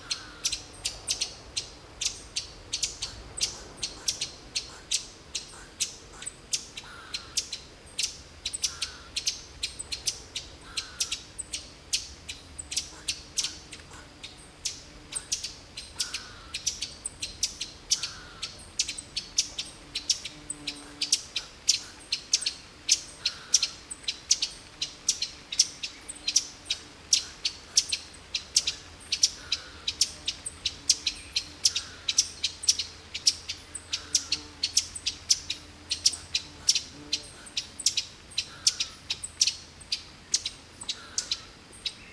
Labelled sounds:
Ovenbird (Seiurus aurocapilla)
- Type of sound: call